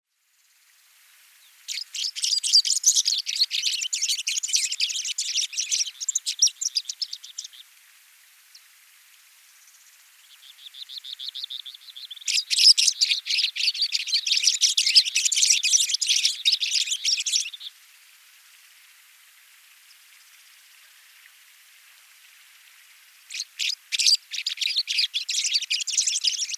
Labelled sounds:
Greater Yellow Finch (Sicalis auriventris)
- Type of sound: song
- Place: Farallones, Region Metropolitana, Chile
- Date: 2003-10-14